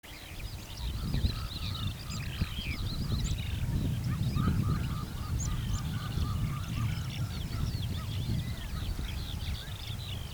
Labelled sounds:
Meadow Pipit (Anthus pratensis)
- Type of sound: flight call
- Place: Priyutnenskiy rayon, Respublika Kalmykiya, Russian Federation
- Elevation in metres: 10
- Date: 2017-04-13 06:00